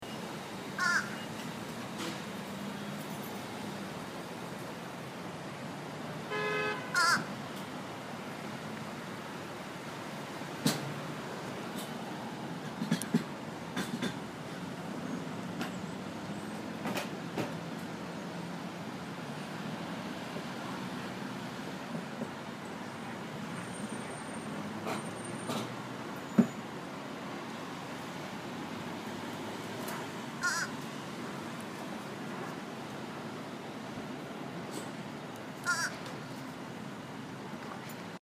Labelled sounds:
Fish Crow (Corvus ossifragus)
- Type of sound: call
- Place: Sully (near Fairfax), Fairfax County, Virginia, United States
- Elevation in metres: 140
- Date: 2015-09-15 18:00